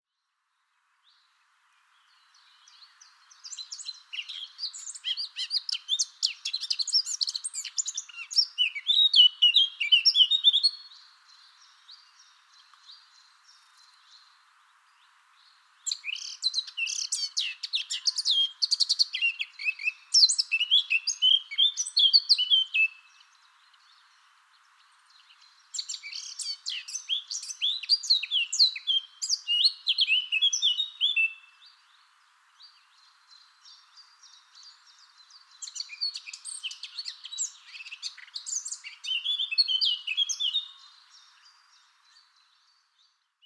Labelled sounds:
Eurasian Blackcap (Sylvia atricapilla)
- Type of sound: song
- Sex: male
- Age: adult
- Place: Baskemölla, Simrishamn Municipality, Skåne län, Sweden
- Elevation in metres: 20
- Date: 2024-04-15 07:30
- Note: SNR 52db (ISO/ITU). Audacity: highpass filter + normalization